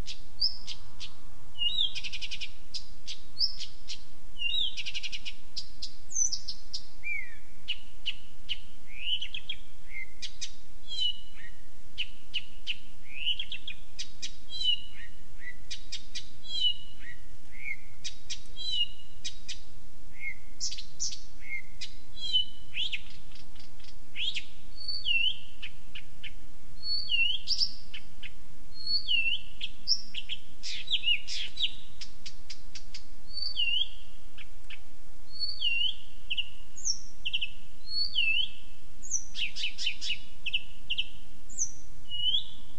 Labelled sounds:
Blyth's Reed Warbler (Acrocephalus dumetorum)
- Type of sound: song